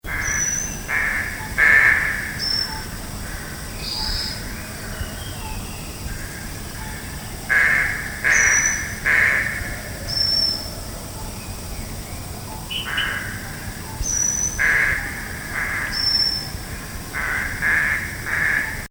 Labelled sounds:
Pygmy Cupwing (Pnoepyga pusilla)
- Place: Mt Merapi, Java, Indonesia
- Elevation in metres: 950
- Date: 1995-11-13 5:10